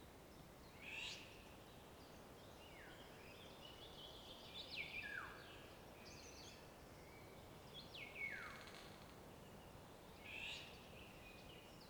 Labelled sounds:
Eurasian Golden Oriole (Oriolus oriolus)
- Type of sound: call, song
- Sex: male, uncertain
- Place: Gmina Rydzyna (near Nowawieś), leszczyński, Wielkopolskie, Poland
- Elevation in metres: 120
- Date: 2021-07-03 17:07
- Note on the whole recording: Coniferous forest. At least 2 males. Bird singing from a tree. Recorder Zoom H1n. No edit